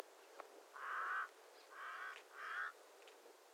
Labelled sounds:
Brown-necked Raven (Corvus ruficollis)
- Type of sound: flight call
- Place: Cidade Velha, Ribeira Grande de Santiago, Ribeira Grande de Santiago, Cape Verde
- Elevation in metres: 320
- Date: 2022-04-13 14:00